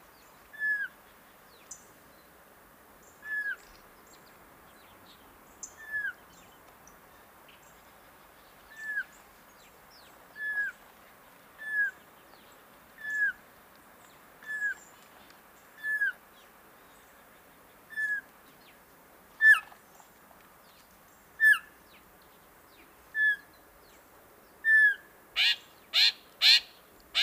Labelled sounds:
Audubon's Oriole (Icterus graduacauda)
- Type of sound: call